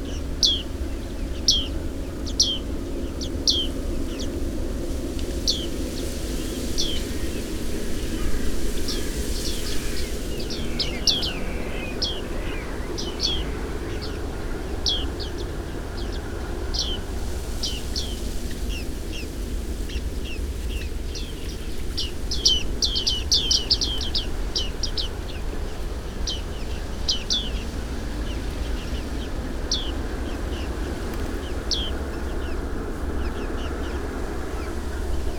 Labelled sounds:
Bearded Reedling (Panurus biarmicus)
- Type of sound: call